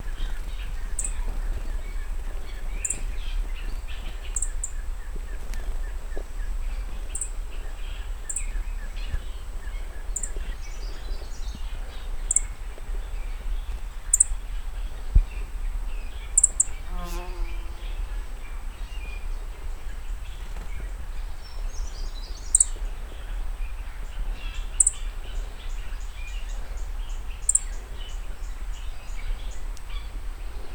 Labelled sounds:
Red Fody (Foudia madagascariensis)
- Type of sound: call
- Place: Bemanevika, Bealanana District, Mahajanga Province, Madagascar
- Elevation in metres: 1600
- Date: 2020-12-03 10:50